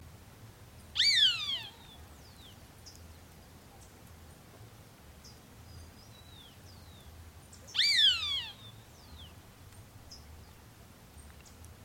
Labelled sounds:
Roadside Hawk (Rupornis magnirostris)
- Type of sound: call
- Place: San Pedro de los Milagros, Antioquia, Colombia
- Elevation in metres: 2600
- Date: 2015-11-16 11:30
- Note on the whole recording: El canto no fue modificado significativamente. Se encontraba perchado en el estrato medio de eucaliptos cerca de matorral alto